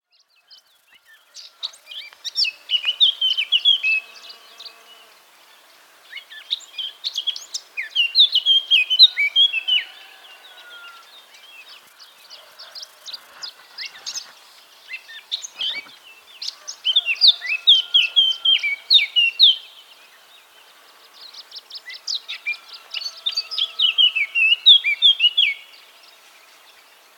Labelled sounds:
Eurasian Blackcap (Sylvia atricapilla)
- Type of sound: song
- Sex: male
- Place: Teno (near Los Silos), Santa Cruz de Tenerife, Canarias, Spain
- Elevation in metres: 550
- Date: 2017-04-12 07:58